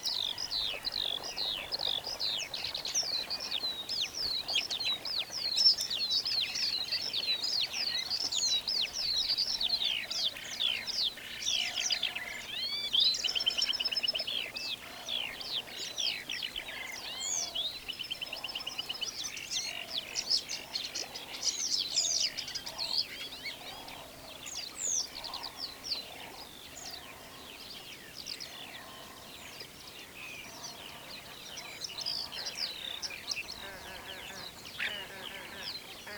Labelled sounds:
Eurasian Skylark (Alauda arvensis)
- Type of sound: song